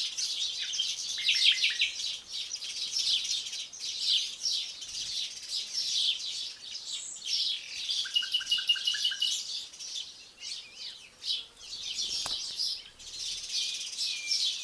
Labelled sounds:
House Sparrow (Passer domesticus)